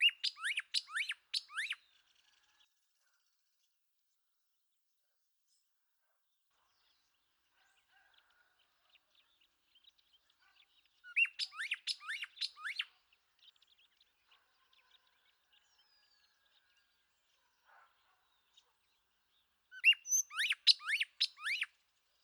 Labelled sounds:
Blue Mockingbird (Melanotis caerulescens)
- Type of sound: song